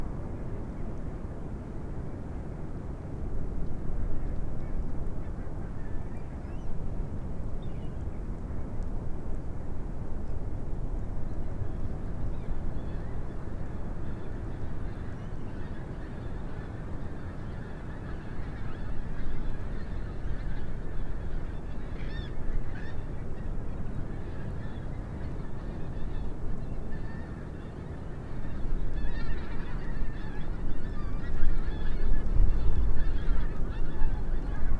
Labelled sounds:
Pink-footed Goose (Anser brachyrhynchus)
- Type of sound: call, flight call
- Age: adult
- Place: Budle Bay, Northumberland, England, United Kingdom
- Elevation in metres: 0
- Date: 2019-11-07 08:05
- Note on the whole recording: Pink-footed geese call ... not filtered ... SASS ... background noise ... birds leaving roost